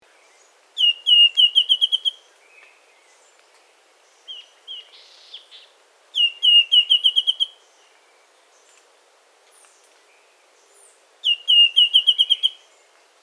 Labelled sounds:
Recurve-billed Bushbird (Clytoctantes alixii)
- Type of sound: song
- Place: RNA Hormiguero de Torcoroma, Ocaña, Norte de Santander, Colombia
- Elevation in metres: 1600
- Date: 2008-08-03 07:10